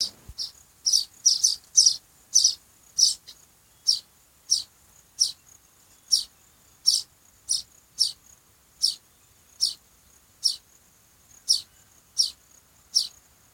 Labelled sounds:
Streaked Weaver (Ploceus manyar)
- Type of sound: begging call, call
- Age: adult, nestling
- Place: Chennai, Kanchipuram, Tamil Nadu, India
- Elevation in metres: 10
- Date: 2020-10-02 10:00